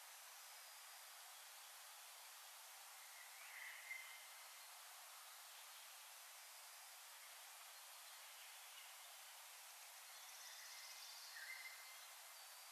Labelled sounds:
Common Blackbird (Turdus merula)
- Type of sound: song